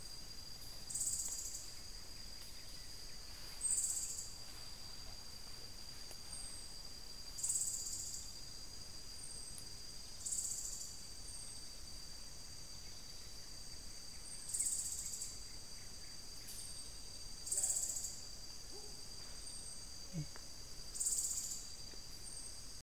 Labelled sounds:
Yellow-footed Flycatcher (Muscicapa sethsmithi)
- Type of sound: song
- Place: Lompole, Bandundu, Mai-Ndombe, Congo (Democratic Republic)
- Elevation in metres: 360
- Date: 2023-01-07